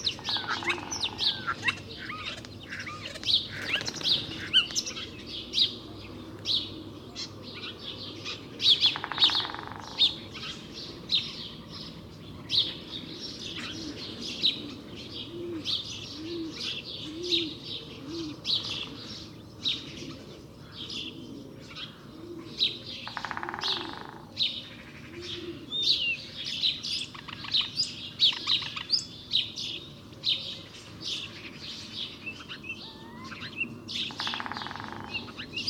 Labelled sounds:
Common Starling (Sturnus vulgaris)
- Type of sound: song